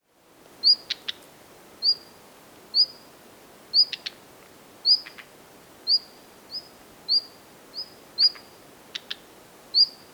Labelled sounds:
Red-flanked Bluetail (Tarsiger cyanurus)
- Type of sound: "track" call, "viht" call, alarm call
- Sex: female
- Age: adult, juvenile
- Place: Mustarinta, Paljakka, Hyrynsalmi, Kainuu, Finland
- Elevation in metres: 360
- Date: 2021-07-17 18:05
- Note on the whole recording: Female alarming, three juveniles calling